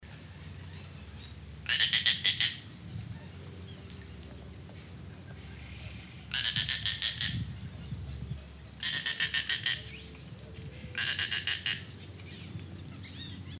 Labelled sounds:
Snail Kite (Rostrhamus sociabilis)
- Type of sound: call
- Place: Manabí: La Segua marsh (Chone lakes), Ecuador
- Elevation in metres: 10
- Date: 2021-03-26 08:00